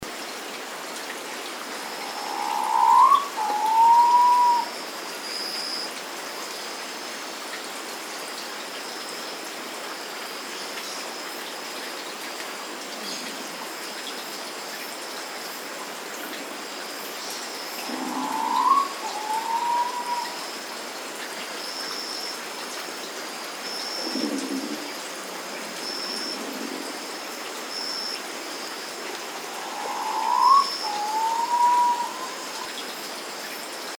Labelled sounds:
North Moluccan Pitta (Erythropitta rufiventris)
- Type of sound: song
- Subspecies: rufiventris
- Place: north of Weda Resort, Central Halmahera, North Maluku (approx location), Indonesia
- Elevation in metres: 120
- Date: 2014-08-24 11:01
- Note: Recently split as Moluccan Pitta on some lists. Same bird as XC193797